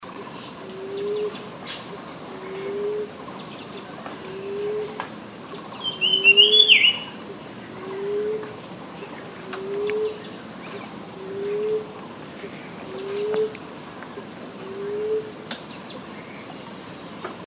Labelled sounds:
Common Emerald Dove (Chalcophaps indica)
- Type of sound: song
- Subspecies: indica
- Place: Linnei Township, Yunlin County, Taiwan
- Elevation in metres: 190
- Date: 2011-05-11